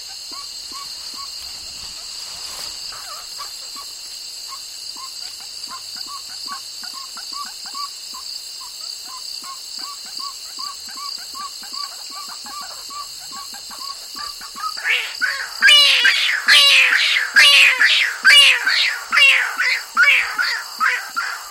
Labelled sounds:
Pale-vented Bush-hen (Amaurornis moluccana)
- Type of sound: call